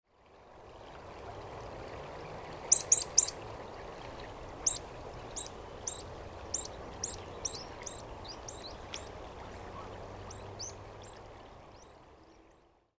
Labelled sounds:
Water Pipit (Anthus spinoletta)
- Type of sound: flight call
- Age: adult
- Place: Rainham Marshes RPSB, Essex, England, United Kingdom
- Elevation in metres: 0
- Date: 2023-01-29 09:00